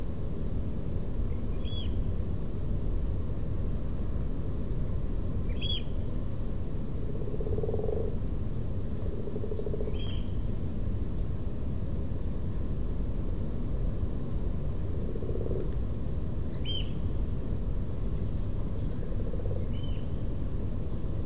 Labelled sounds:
Eurasian Oystercatcher (Haematopus ostralegus)
- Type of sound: flight call, nocturnal flight call
- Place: Great Britain (near Hunmanby), North Yorkshire, England, United Kingdom
- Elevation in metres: 60
- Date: 2021-03-16 23:57